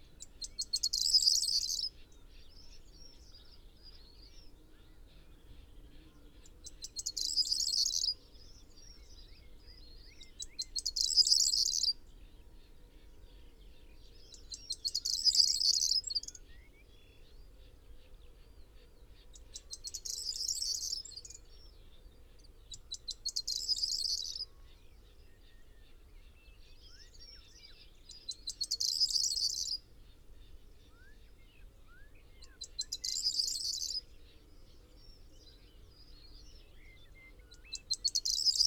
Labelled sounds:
Corn Bunting (Emberiza calandra)
- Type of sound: song